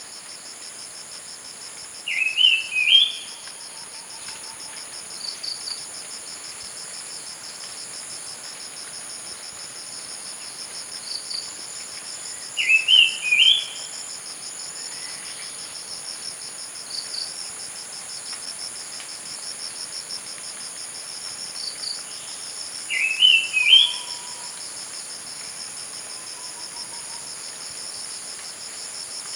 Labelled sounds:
White-chested Babbler (Pellorneum rostratum)
- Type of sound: song
- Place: Sandakan District (near Sandakan), Bahagian Sandakan, Sabah, Malaysia
- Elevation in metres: 60
- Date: 1982-12-20 08:00
- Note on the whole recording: A few birds at edge of stream in primary forest